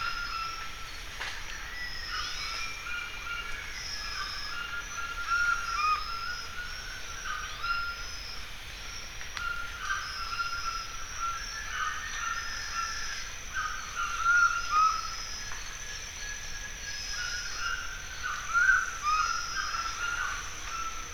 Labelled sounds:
Large-headed Flatbill (Ramphotrigon megacephalum)
- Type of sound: song